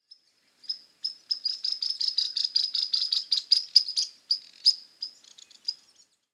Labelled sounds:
Black-fronted Dotterel (Elseyornis melanops)
- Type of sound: call, song
- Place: Bowra Station, near Cunnamulla, Queensland, Australia
- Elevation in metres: 200
- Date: 2015-10-14 16:30